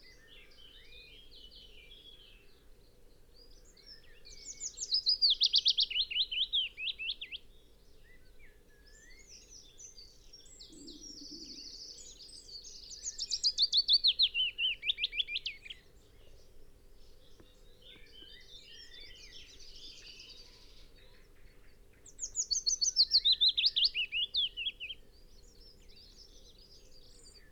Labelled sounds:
Willow Warbler (Phylloscopus trochilus)
- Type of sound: song